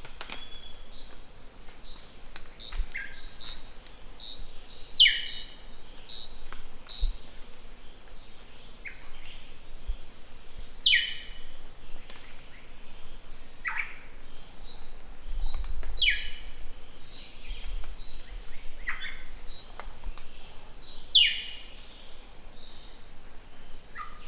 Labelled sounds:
Pearly-eyed Thrasher (Margarops fuscatus)
- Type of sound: song